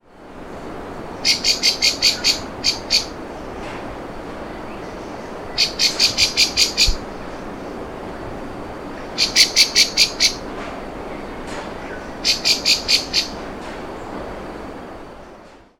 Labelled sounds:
Pale-breasted Thrush (Turdus leucomelas)
- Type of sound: call
- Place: Sendero Macucu, Iguazú Falls, Argentina
- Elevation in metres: 200
- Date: 2017-08-06 09:30